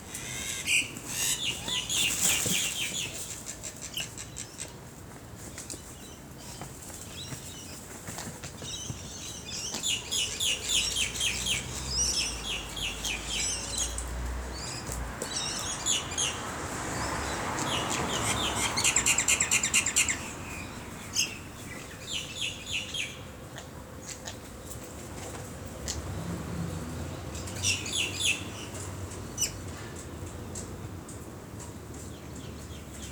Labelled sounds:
Common Myna (Acridotheres tristis)
- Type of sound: song